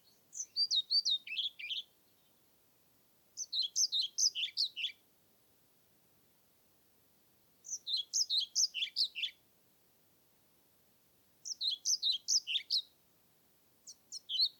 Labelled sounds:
European Pied Flycatcher (Ficedula hypoleuca)
- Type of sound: song